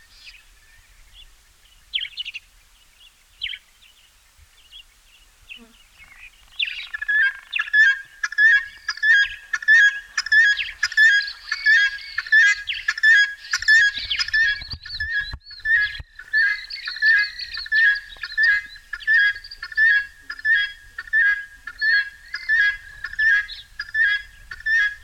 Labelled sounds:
Helmeted Guineafowl (Numida meleagris)
- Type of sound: call